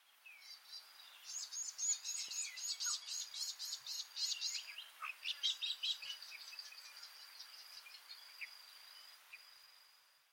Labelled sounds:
Bronze-winged Jacana (Metopidius indicus)
- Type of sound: call
- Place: Bang Phra reservoir, Chon Buri, Thailand
- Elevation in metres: 30
- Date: 2016-05-22 12:30
- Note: Two birds together, probably just one calling before flying off